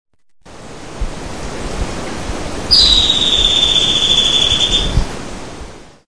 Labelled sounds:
Lesser Woodcreeper (Xiphorhynchus fuscus)
- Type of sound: song
- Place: APA Capivari Monos, São Paulo, SP, Brazil
- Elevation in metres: 700
- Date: 2009-09-01 08:00